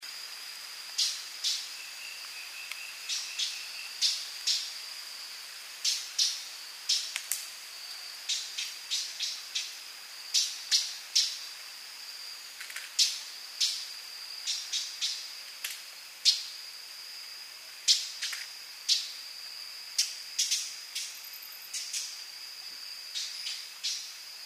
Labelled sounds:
Wedge-billed Woodcreeper (Glyphorynchus spirurus)
- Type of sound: call
- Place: Brownsweg, Brokopondo, Suriname
- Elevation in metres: 460
- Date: 2017-11-13 06:17